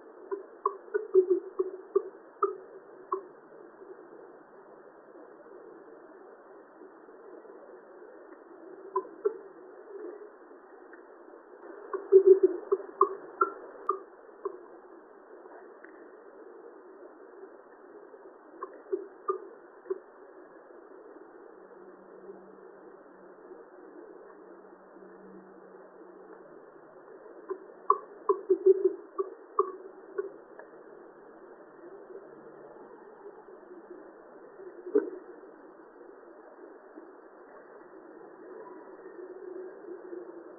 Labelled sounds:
Andean Motmot (Momotus aequatorialis)